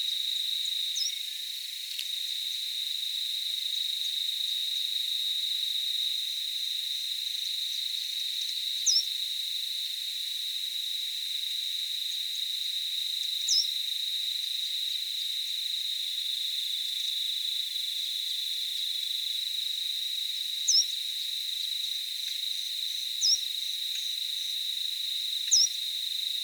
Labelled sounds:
Malachite Sunbird (Nectarinia famosa)
- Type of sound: call
- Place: Banda-cottage, forest edge, agricultur landscape, Mafwemiro forest, Mpwapwa, Dodoma Region, Tanzania
- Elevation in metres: 1964
- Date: 2019-06-20 17:07
- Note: Volume increase applied using Audacity.Also, have cut away species